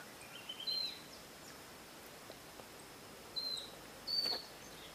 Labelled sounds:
Rufous Casiornis (Casiornis rufus)
- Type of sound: song
- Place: Fazenda São Miguel, Itajá, Goiás, Brazil
- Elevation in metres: 550
- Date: 2024-01-19 7:30